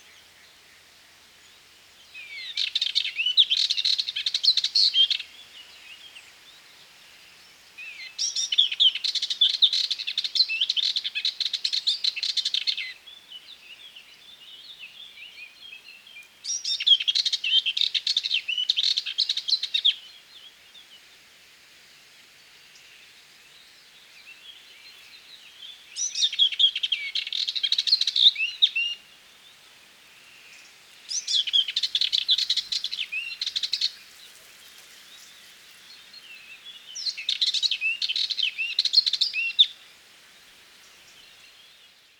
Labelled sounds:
Sardinian Warbler (Curruca melanocephala)
- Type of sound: song